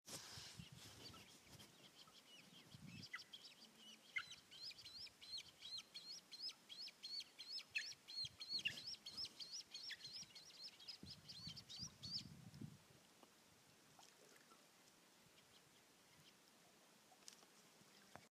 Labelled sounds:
Silvery Grebe (Podiceps occipitalis)
- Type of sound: begging call, call
- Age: juvenile
- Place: Lago Buenos Aires Department, Santa Cruz Province, Argentina
- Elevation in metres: 1300
- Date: 2015-02-24 18:30
- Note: This was probably from about 20-30ft away on an uncharacteristically windless Patagonia day and consists of rapid, high-pitched juvenile begging calls and less frequent adult calls heard at 0:04, 0:07, 0:08 and 0:09. The adults were both engaged in feeding the youngster, diving for food, coming up and feeding and repeating that cycle. The juvenile would commence begging whenever it was aware of a parent breaching the surface. Weather was calm and sunny and about 55F. Location inexact due to sensitive Hooded Grebe breeding colony nearby. Location also highly inaccessible